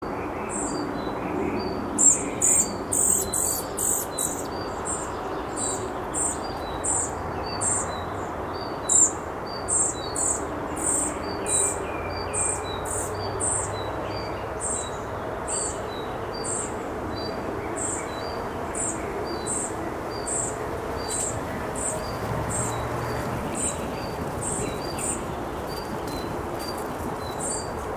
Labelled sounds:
Spotted Flycatcher (Muscicapa striata)
- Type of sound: begging call
- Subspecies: striata
- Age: juvenile
- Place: Cheboksary, gorod Cheboksary, Республика Чувашская - Чувашия, Russian Federation
- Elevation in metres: 190
- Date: 2014-06-17 13:00